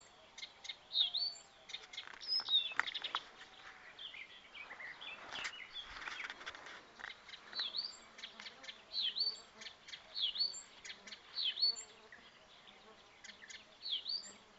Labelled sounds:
Blyth's Reed Warbler (Acrocephalus dumetorum)
- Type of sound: song
- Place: Poretskiy rayon, Chuvashia, Russian Federation
- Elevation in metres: 150
- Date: 2013-06-09 07:00